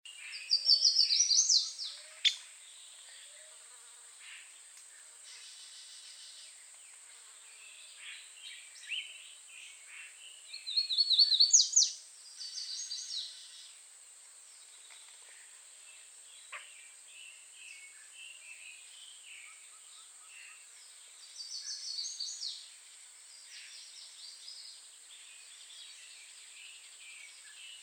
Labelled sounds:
American Yellow Warbler (Setophaga aestiva)
- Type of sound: song
- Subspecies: sonorana
- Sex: male
- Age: adult
- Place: San Bernardino National Wildlife Refuge, Cochise County, Arizona, United States
- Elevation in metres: 1100
- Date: 2013-07-05 08:08